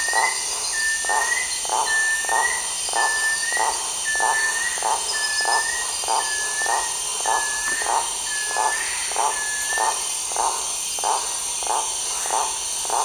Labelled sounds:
Uniform Crake (Amaurolimnas concolor)
- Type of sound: song